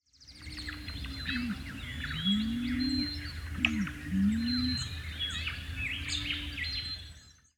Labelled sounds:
Malleefowl (Leipoa ocellata)
- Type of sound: call
- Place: Nombinnie Nature Reserve, New South Wales, Australia
- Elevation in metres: 160
- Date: 2021-10-08 07:00